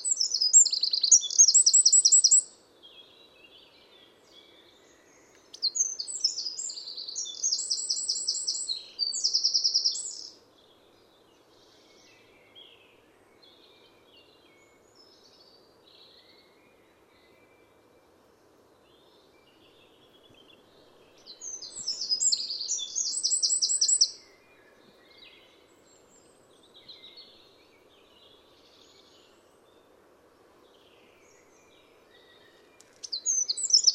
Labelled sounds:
Eurasian Wren (Troglodytes troglodytes)
- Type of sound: song